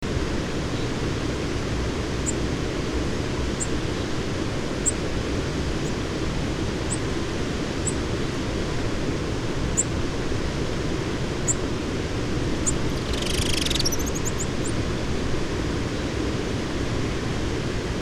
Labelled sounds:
Merida Flowerpiercer (Diglossa gloriosa)
- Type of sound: call
- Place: Rangel, Mérida, Venezuela
- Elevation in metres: 3500
- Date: 2009-02-16 10:00